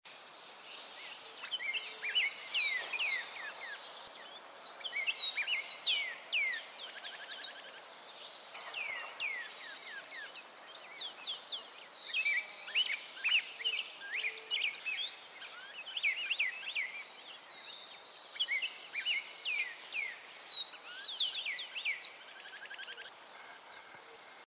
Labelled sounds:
Moss-backed Sparrow (Arremon dorbignii)